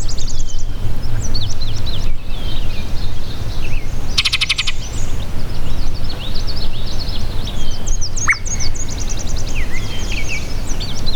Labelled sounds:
Yellow-breasted Chat (Icteria virens)